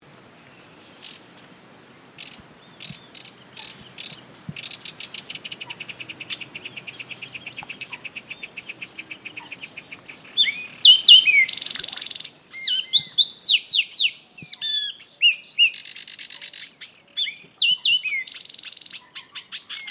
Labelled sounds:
Zapata Wren (Ferminia cerverai)
- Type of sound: call, song
- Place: La Turba, Cienaga de Zapata, Matanzas, Cuba
- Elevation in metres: 10
- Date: 2014-12-28 07:30
- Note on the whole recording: Bird first heard singing on other side of channel, briefly came across channel to bund we were standing on, then went back over channel again, singing intermittently throughout; this recording is from when bird came to our side of the channel. Guide used recording to bring bird in. In reedbed and undergrowth to eye-height in bushes. Filtered to remove very low/high frequency noise, primarily wind